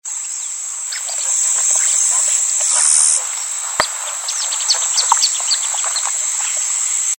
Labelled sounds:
River Tyrannulet (Serpophaga hypoleuca)
- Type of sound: call?
- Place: Island in Napo downstream from Sacha Lodge, Ecuador
- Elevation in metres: 250
- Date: 2010-01-19 08:10
- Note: Response well after playback from a bird perched at edge of grass and Tessaria thicket